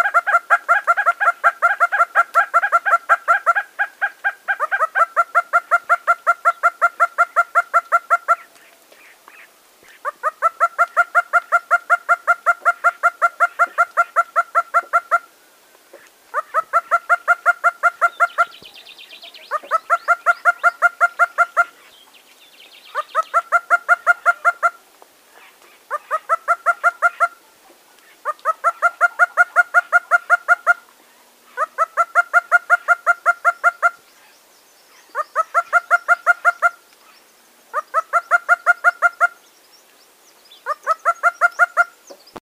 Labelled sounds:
Utcubamba Tapaculo (Scytalopus intermedius)
- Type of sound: song